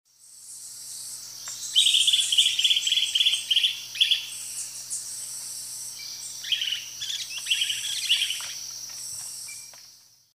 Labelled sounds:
Yellow-throated Flycatcher (Conopias parvus)
- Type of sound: call
- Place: Loreto: 3 km SE of Jeberos, Peru
- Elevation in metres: 165